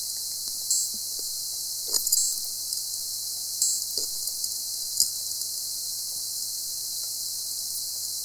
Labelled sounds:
More-modest Plump Bush-cricket (Isophya modestior)
- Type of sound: calling song
- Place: Niederösterreich, Eichkogl near Mödling, Austria
- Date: 1999-07-05 23:00